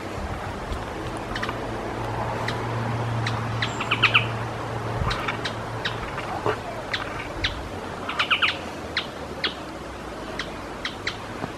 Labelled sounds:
Ochre-flanked Tapaculo (Eugralla paradoxa)